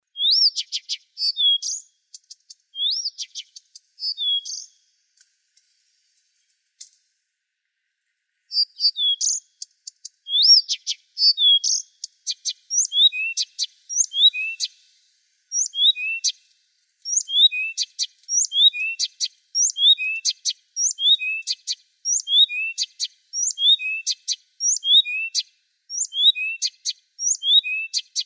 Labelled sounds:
Blyth's Reed Warbler (Acrocephalus dumetorum)
- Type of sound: song
- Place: Spjutvägen (near Jakobsberg), Järfälla Municipality, Stockholms län, Sweden
- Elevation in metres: 20
- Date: 2021-06-03 19:30